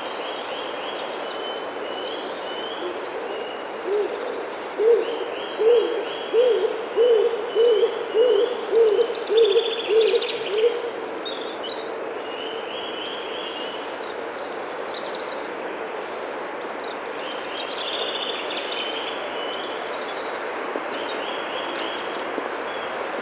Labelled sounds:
Stock Dove (Columba oenas)
- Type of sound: song